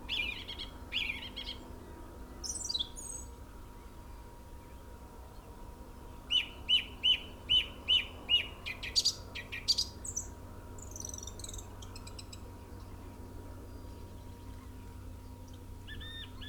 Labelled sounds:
Song Thrush (Turdus philomelos)
- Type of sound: song